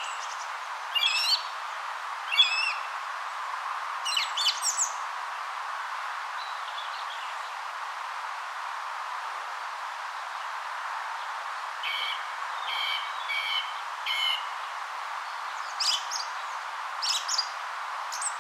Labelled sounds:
Song Thrush (Turdus philomelos)
- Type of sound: song